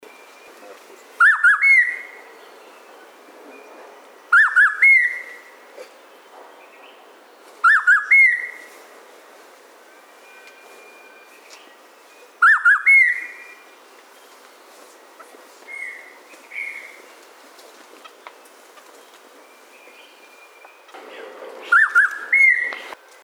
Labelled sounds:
Grey-sided Scimitar Babbler (Erythrogenys swinhoei)
- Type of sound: call
- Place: Fuzhou Forest Park, Fuzhou, Fujian Province, China
- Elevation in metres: 70
- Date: 2014-05-09 18:33